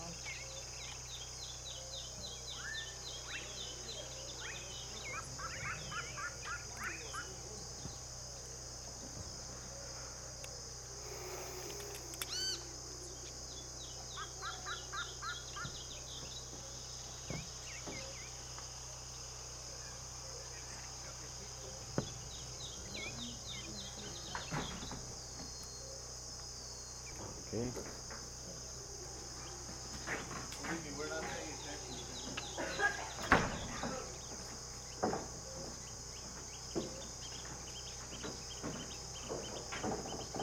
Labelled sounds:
Olive-crowned Yellowthroat (Geothlypis semiflava)
- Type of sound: song
- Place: Refugio Bartola, El Castillo, Departamento de Río San Juan, Nicaragua
- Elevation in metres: 70
- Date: 2017-03-11 06:30
- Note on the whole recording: Habitat was marshy reeds ("cane") along edge of river. Recording spliced